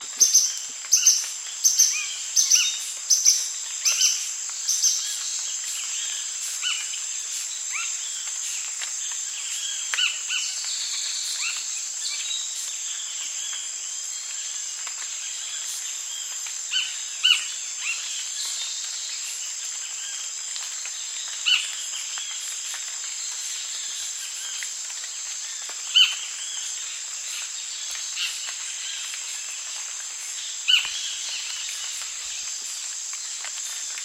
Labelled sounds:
Plain-crowned Spinetail (Synallaxis gujanensis)
- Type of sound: call
- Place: La Poudrière, Cayenne, French Guiana
- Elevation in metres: 0
- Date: 2018-04-28 09:00